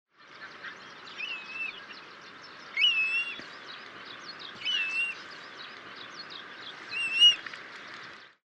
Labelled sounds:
Grey Plover (Pluvialis squatarola)